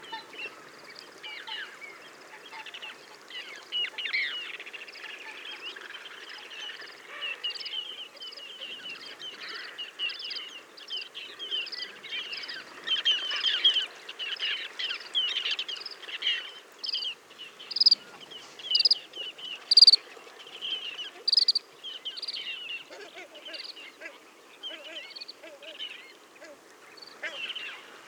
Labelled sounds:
Temminck's Stint (Calidris temminckii)
- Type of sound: flight call
- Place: Zavkhan, Uvs, Mongolia
- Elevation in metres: 1100
- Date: 2022-09-05 18:30